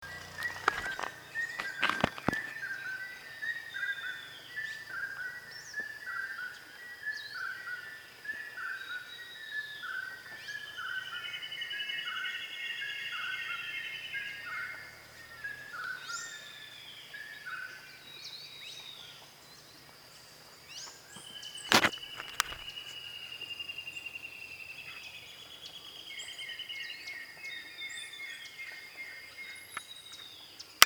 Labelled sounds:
Chestnut-headed Crake (Rufirallus castaneiceps)
- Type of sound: song
- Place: Rio Branco, State of Acre, Brazil
- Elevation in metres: 200
- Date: 2015-07-23 06:44